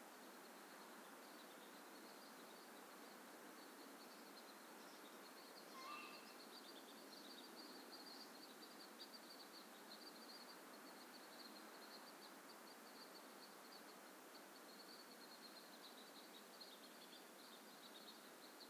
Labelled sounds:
Great Horned Owl (Bubo virginianus)